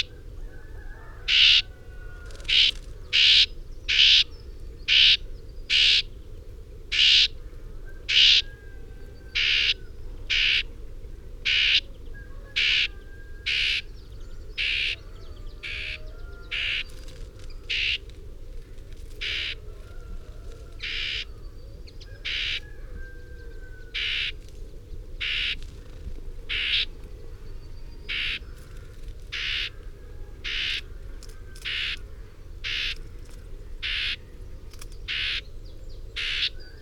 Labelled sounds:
Common Whitethroat (Curruca communis)
- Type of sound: call